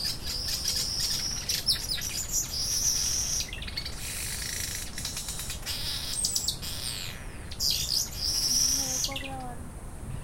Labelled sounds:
Village Weaver (Ploceus cucullatus)
- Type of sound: song